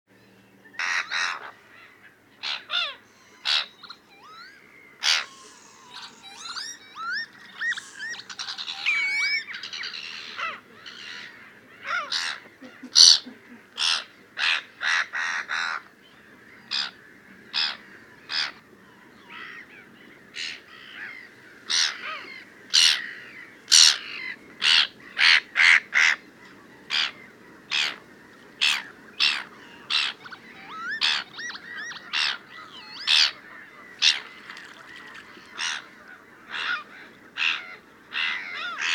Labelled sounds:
Black-headed Gull (Chroicocephalus ridibundus)
- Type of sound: call
- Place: Amperna, Brevik, Västergötland, Sweden
- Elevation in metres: 90
- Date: 2012-04-14 12:13
- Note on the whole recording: Calls from resting migrations birds on water